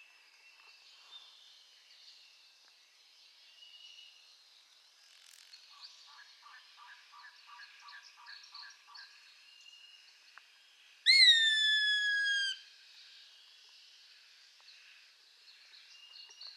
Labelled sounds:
Grey Hawk (Buteo plagiatus)
- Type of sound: call